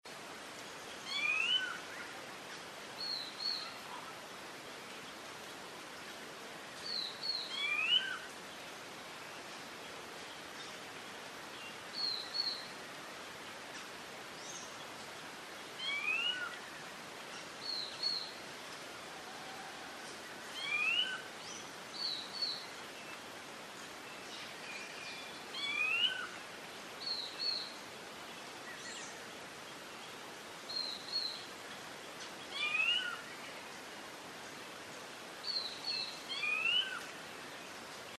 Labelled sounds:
Ecuadorian Thrush (Turdus maculirostris)
- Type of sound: call
- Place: Carretera Limón - La Victoria, Macará, Loja, Ecuador
- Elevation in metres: 950
- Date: 2011-11-17 18:00